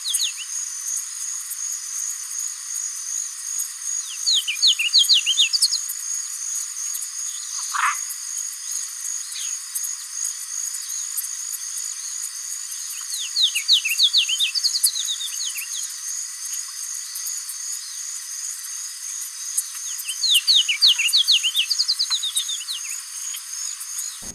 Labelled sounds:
Masked Yellowthroat (Geothlypis aequinoctialis)
- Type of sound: song